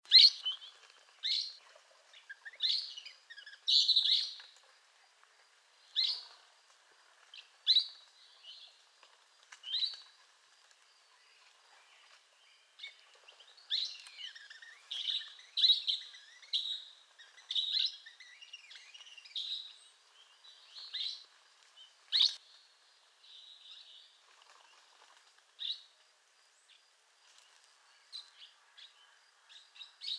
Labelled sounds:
Mexican Parrotlet (Forpus cyanopygius)
- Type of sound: call
- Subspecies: cyanopygius
- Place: Minas Nuevas, Álamos, Sonora, Mexico
- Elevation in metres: 500
- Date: 2018-07-26 09:25